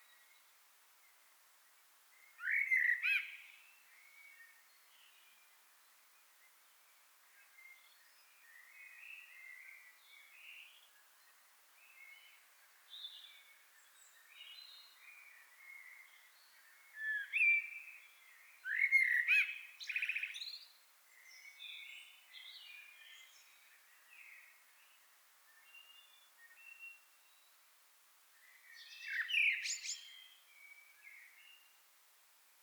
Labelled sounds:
Common Blackbird (Turdus merula)
- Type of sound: dawn song